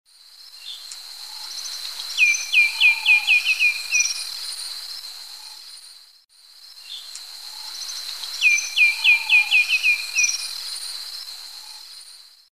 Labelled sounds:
White-winged Becard (Pachyramphus polychopterus)
- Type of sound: song
- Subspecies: dorsalis
- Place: Pichincha: Mindo area, Ecuador
- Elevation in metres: 1300